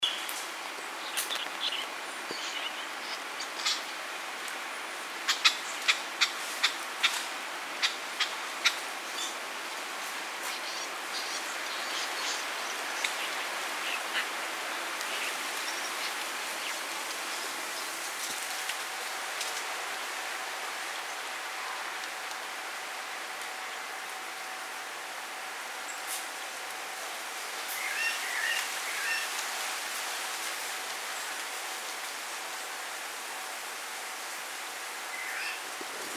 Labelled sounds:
Green Jay (Cyanocorax luxuosus)
- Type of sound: song
- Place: Santa Ana NWR, Texas, United States
- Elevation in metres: 30
- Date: 2013-11-16 14:00
- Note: Natural 'quiet song' from a bird, perched about 4-5m up in taller tree growth around the visitor center. The on-mic bird was separated from another (both out of sight). I believe the louder calls at the end of the cut were from the second bird. The louder 'chuck' calls at about 5 sec are from Melanerpes aurifrons